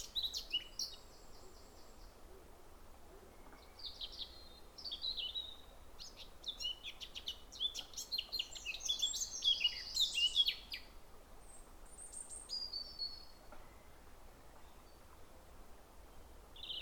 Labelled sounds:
Eurasian Blackcap (Sylvia atricapilla)
- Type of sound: song